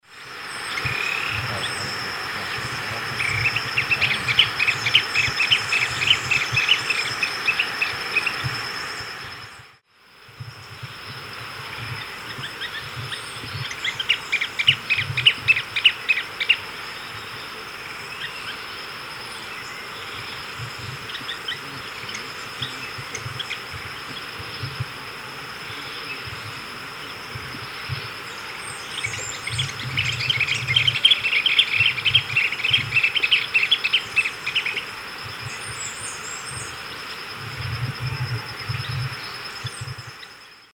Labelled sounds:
Yellow Tyrannulet (Capsiempis flaveola)
- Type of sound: call
- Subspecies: magnirostris
- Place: Pichincha: ridge between Río Mindo and Río Nambillo, 3 km SE Mindo, Ecuador
- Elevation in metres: 1600
- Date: 1997-03-06 08:00